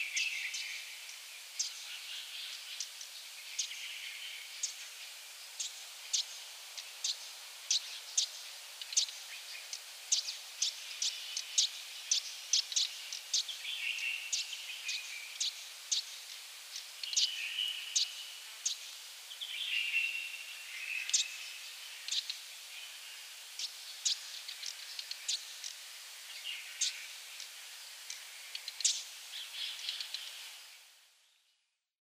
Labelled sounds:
Pale Crag Martin (Ptyonoprogne obsoleta)
- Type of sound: call